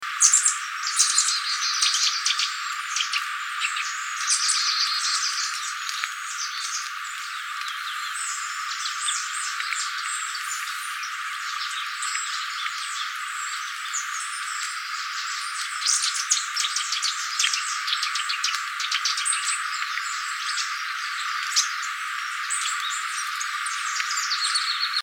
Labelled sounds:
Eurasian Nuthatch (Sitta europaea)
- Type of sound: call
- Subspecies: amurensis
- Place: Bishui National Nature Reserve area (1), Heilongjiang, China
- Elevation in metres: 300
- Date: 2012-07-06 06:20